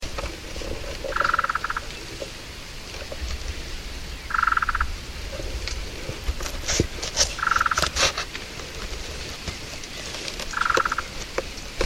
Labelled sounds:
Surucua Trogon (Trogon surrucura)
- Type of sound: alarm call
- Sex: male
- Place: córrego Taquari / rio dos Bois, Cezarina-GO, Goiás, Brazil
- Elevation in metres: 550
- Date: 2013-08-14 08:00
- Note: Macho vocalizando após ser influenciado pelo playback. Área de reprodução. Femea provavelmente dentro do ninho. Macho agitado dominava a área ripária do Corrego Taquarí todo tomado por vegetação de TABOCAS. Indivíduo me seguiu por dois Km pela margem esquerda do córrego até chegar na sua confluencia com o Rio dos Bois